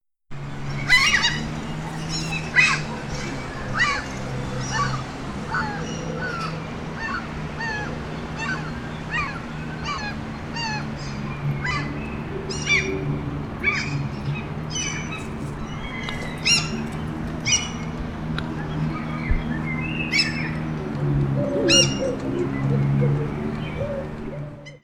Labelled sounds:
Common Gull (Larus canus)
- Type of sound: call
- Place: Gothenburg, Göteborg, Västra Götalands län, Sweden
- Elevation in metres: 50
- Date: 2017-06-02 10:00